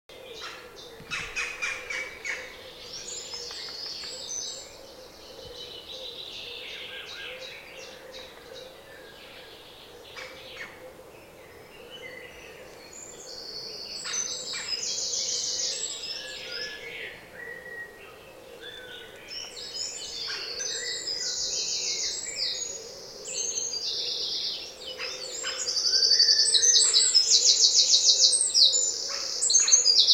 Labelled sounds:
European Green Woodpecker (Picus viridis)
- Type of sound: call
- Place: Eastling, Kent, England, United Kingdom
- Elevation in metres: 90
- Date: 2015-07-05 07:00
- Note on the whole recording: yapping call from presumed juvenile